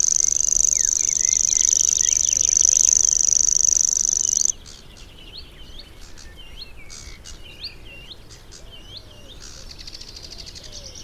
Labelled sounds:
Common Grasshopper Warbler (Locustella naevia)
- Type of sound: song